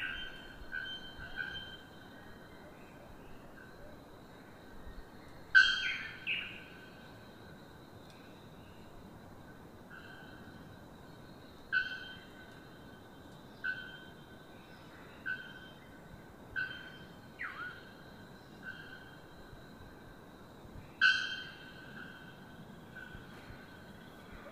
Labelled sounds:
Bare-throated Bellbird (Procnias nudicollis)
- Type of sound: song